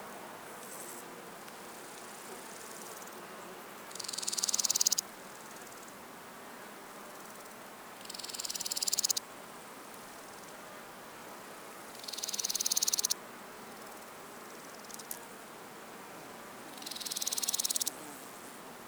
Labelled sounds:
Chorthippus apicalis
- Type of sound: calling song